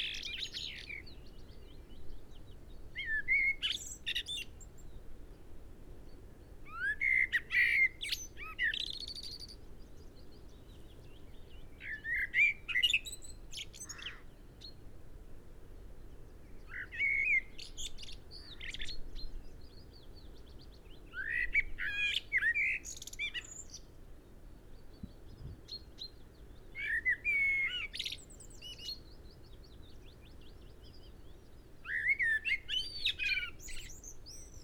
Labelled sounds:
Common Blackbird (Turdus merula)
- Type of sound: song